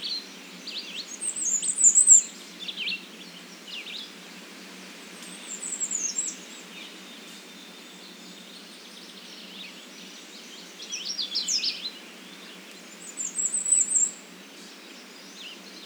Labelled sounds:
Bay-breasted Warbler (Setophaga castanea)
- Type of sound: song